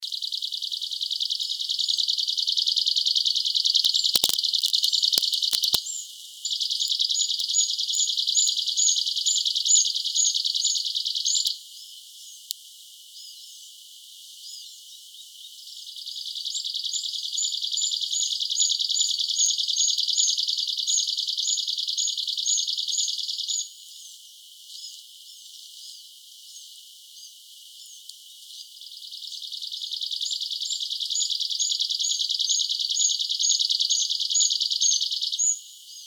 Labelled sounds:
Cinnamon Bracken Warbler (Bradypterus cinnamomeus)
- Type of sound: call
- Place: Chelinda Camp, Nyika National Park, Malawi
- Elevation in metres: 2300
- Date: 2017-11-30 06:00